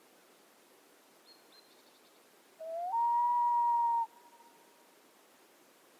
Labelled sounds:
Common Loon (Gavia immer)
- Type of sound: call
- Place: Cuxhaven (near Hechthausen), Niedersachsen, Germany
- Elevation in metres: 0
- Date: 2021-01-01 08:52